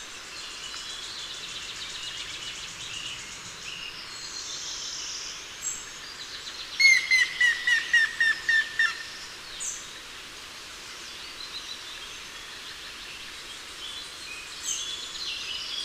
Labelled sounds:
Grey-headed Woodpecker (Picus canus)
- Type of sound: song